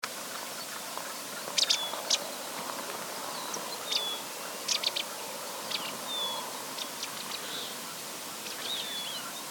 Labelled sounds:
African Pipit (Anthus cinnamomeus)
- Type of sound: flight call
- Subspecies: rufuloides
- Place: Benfontijn Gamereserve, Lejweleputswa, Free State, South Africa
- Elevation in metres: 1200
- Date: 2013-02-04